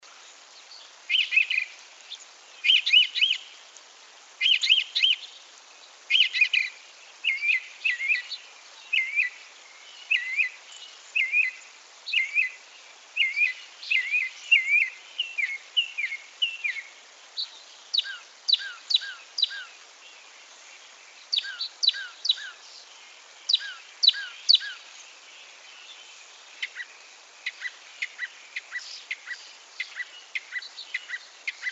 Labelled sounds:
Northern Mockingbird (Mimus polyglottos)
- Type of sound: song
- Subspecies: polyglottos
- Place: Knoxville, Tennessee, United States
- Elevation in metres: 100
- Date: 2008-05-05
- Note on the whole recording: Imitation of Eastern Bluebird, Northern Cardinal, Northern Flicker, Yellow-breasted Chat, Carolina Wren, Northern Cardinal, Carolina Wren, American Robin